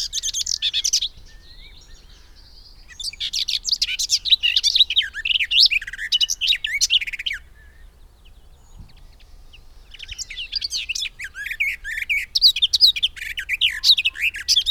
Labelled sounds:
Garden Warbler (Sylvia borin)
- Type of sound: song